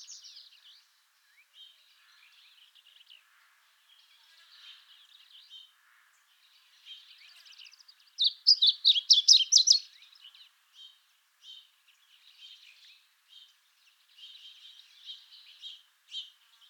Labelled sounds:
Varied Bunting (Passerina versicolor)
- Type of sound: subsong